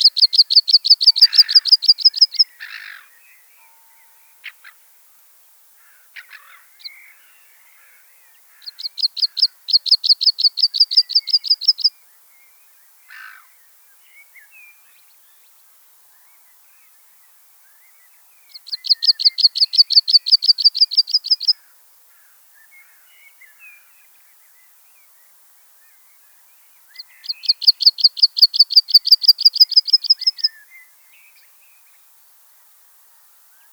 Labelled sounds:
Meadow Pipit (Anthus pratensis)